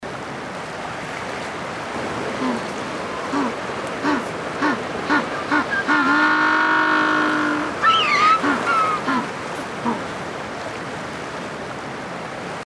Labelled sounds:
African Penguin (Spheniscus demersus)
- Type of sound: call
- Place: Stony Point, Betty's Bay, Western Cape, South Africa
- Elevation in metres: 0
- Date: 2019-10-19 11:02